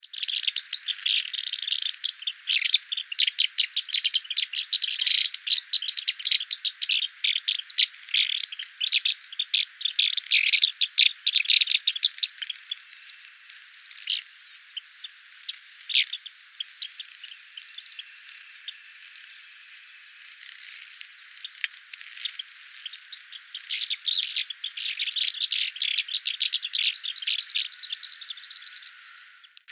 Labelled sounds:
Tufted Tit-Tyrant (Anairetes parulus)
- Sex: female, male
- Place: Tranque Pitama, Chile
- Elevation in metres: 320
- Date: 2013-10-01 17:00
- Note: A pair of bird played inside a low tree. In the sound recording is possible to listen the wings